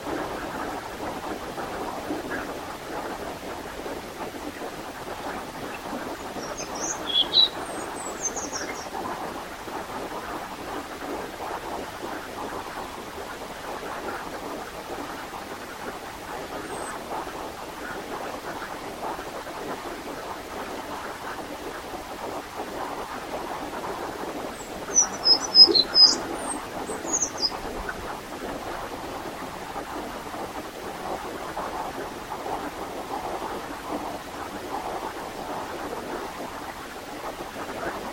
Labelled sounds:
Semicollared Flycatcher (Ficedula semitorquata)